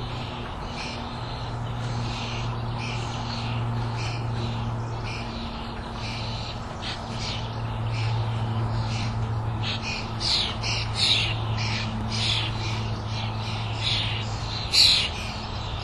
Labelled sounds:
Common Starling (Sturnus vulgaris)
- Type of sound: call